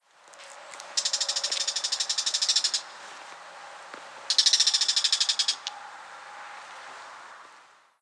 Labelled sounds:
Bull-headed Shrike (Lanius bucephalus)
- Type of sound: call
- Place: Seocheon, Chungcheongnam-do, South Korea
- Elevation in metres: 50
- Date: 2019-10-30 17:30